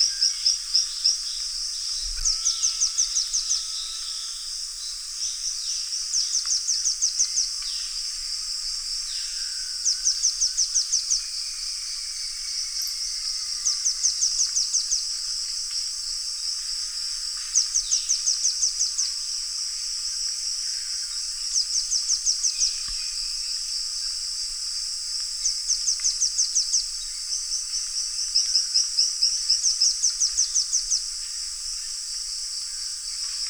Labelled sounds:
Inambari Gnatcatcher (Polioptila attenboroughi)